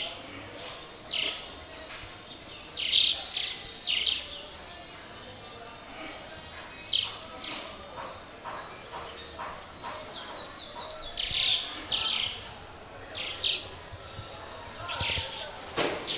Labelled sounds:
Grey-breasted Martin (Progne chalybea)
- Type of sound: song